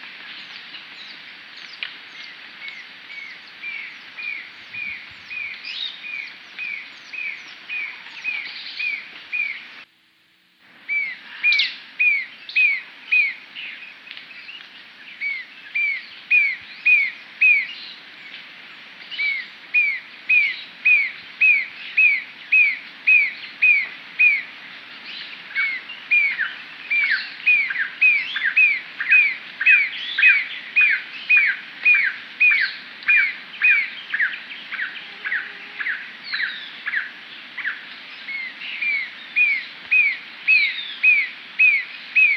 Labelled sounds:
Ihering's Antwren (Myrmotherula iheringi)
- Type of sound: song